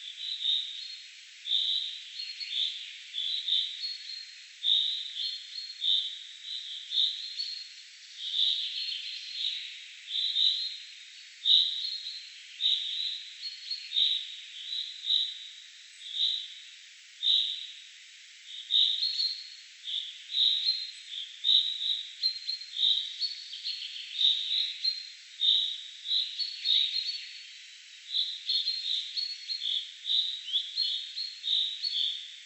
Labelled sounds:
Common Chaffinch (Fringilla coelebs)